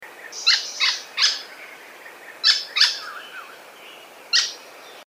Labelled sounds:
Bay Woodpecker (Blythipicus pyrrhotis)
- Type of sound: call
- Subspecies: pyrrhotis
- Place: Tam Dao National Park, Vietnam
- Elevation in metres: 1100
- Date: 2010-03-22